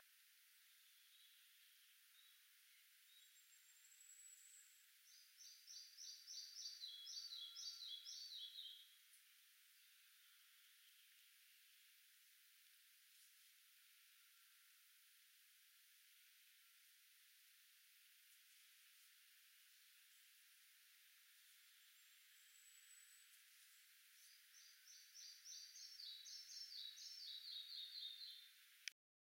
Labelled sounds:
Red-breasted Flycatcher (Ficedula parva)
- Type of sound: song
- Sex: male
- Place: Skolivski Beskydy National Park (near Skole), Skolivs'kyi district, L'vivs'ka oblast, Ukraine
- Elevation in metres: 750
- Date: 2021-05-29 12:00
- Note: Habitat: mixed forest with birch domination